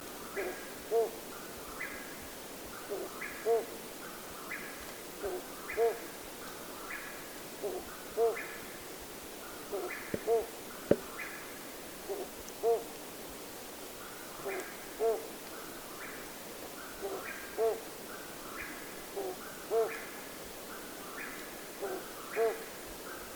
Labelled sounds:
Flammulated Owl (Psiloscops flammeolus)
- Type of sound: call
- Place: Prescott National Forest (near Prescott), Yavapai, Arizona, United States
- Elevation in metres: 1700
- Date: 2014-04-20 19:30
- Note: Natural vocalization from a bird in mixed conifer forest